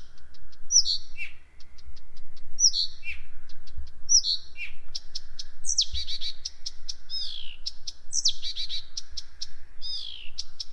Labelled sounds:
Blyth's Reed Warbler (Acrocephalus dumetorum)